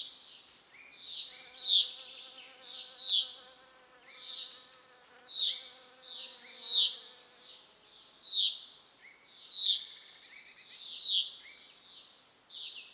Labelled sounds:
Common Chaffinch (Fringilla coelebs)
- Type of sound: call